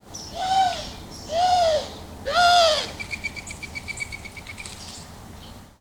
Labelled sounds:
Eurasian Collared Dove (Streptopelia decaocto)
- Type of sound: flight call
- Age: adult
- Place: Dogwood Park (near Golden), Columbia-Shuswap, British Columbia, Canada
- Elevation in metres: 800
- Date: 2019-08-23 08:00
- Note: Homemade parabolic using EM172s. Pretty close fly by